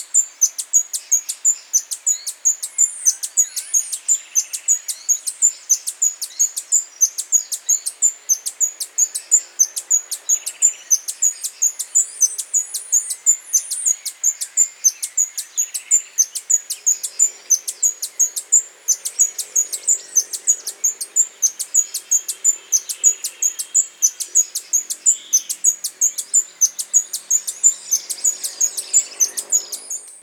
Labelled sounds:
Planalto Hermit (Phaethornis pretrei)
- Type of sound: song